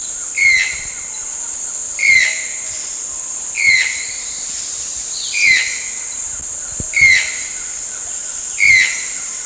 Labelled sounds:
Channel-billed Toucan (Ramphastos vitellinus)
- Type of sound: song
- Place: Caño Colorado, Monagas 0 -, Venezuela
- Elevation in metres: 20
- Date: 1994-03-31